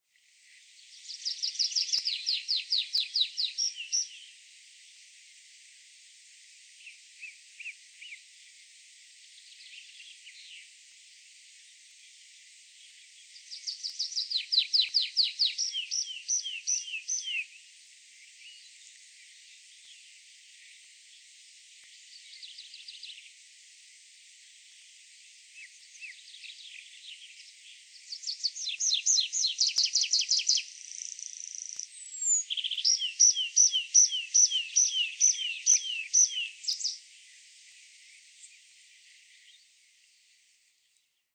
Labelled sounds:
Tree Pipit (Anthus trivialis)
- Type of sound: song
- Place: Saint Pierre de Chartreuse, France
- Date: 2012-06-10 12:00